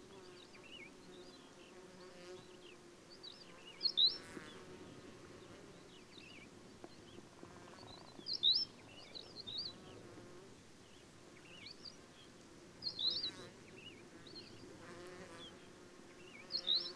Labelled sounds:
Rufous-naped Lark (Mirafra africana)
- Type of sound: song
- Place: Minyanya plain, North-western province, Zambia
- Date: 2019-09-25 05:45
- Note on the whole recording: Song and wing noise